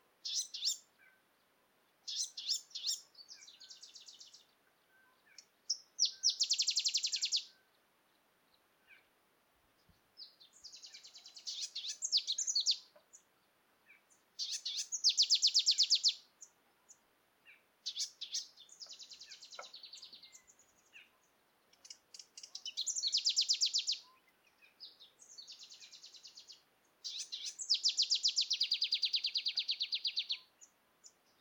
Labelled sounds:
Variable Sunbird (Cinnyris venustus)
- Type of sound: song